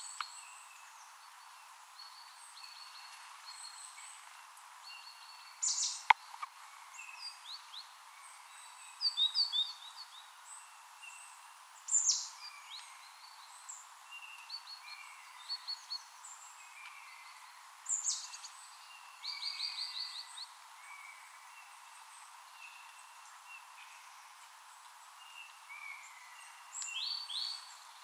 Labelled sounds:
Marsh Tit (Poecile palustris)
- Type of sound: call